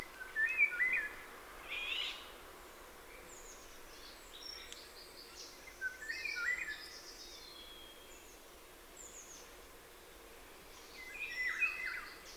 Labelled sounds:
Eurasian Golden Oriole (Oriolus oriolus)
- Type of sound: call, song
- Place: HENSIES Cité Sartis-Charbonnage (near Hensies), Hainaut, Wallonie, Belgium
- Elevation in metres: 30
- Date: 2020-06-03 10:00